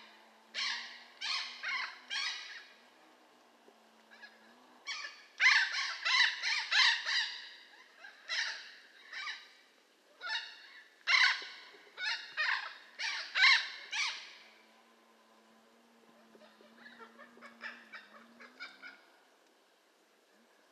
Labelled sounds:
Thick-billed Parrot (Rhynchopsitta pachyrhyncha)
- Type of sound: call